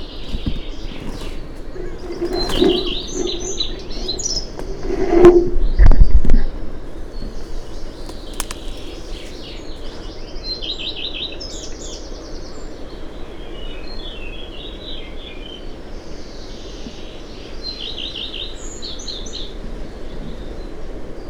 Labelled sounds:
Common Redstart (Phoenicurus phoenicurus)
- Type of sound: song